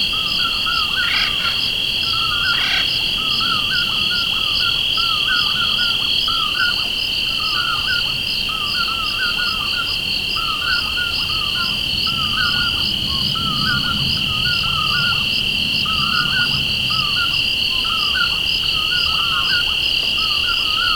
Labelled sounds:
Common Poorwill (Phalaenoptilus nuttallii)
- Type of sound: call